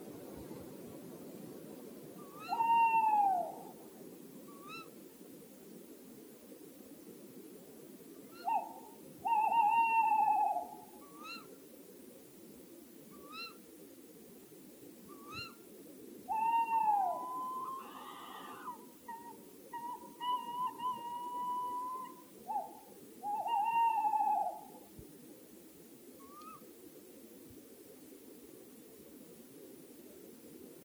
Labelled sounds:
Tawny Owl (Strix aluco)
- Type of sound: song